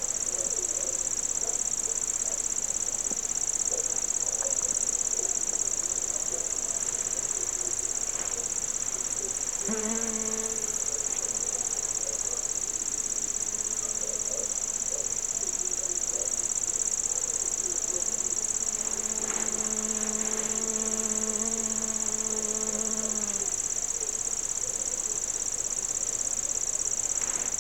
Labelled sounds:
Lanceolated Warbler (Locustella lanceolata)
- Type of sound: song